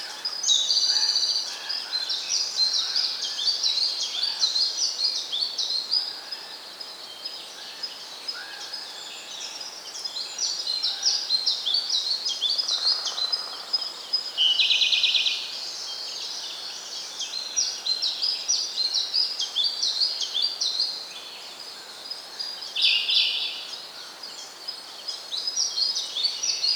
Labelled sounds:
Common Chiffchaff (Phylloscopus collybita)
- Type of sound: song